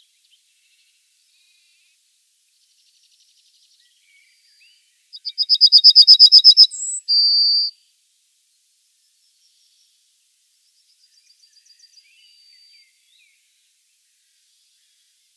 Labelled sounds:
Yellowhammer (Emberiza citrinella)
- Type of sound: song